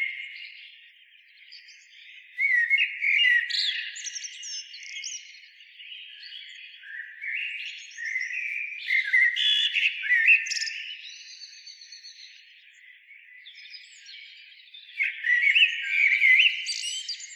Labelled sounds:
Common Blackbird (Turdus merula)
- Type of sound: song